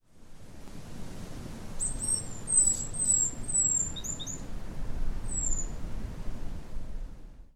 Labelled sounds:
Great Tit (Parus major)
- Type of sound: alarm call
- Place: Helgoland, Germany
- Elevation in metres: 10
- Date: 2015-09-07 08:30